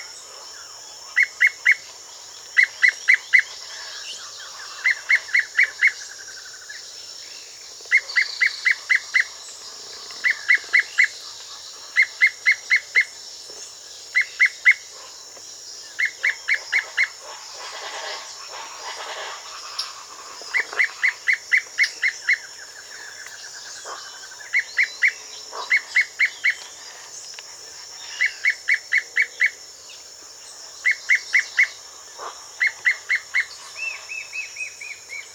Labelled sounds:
Northern White-fringed Antwren (Formicivora intermedia)
- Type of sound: song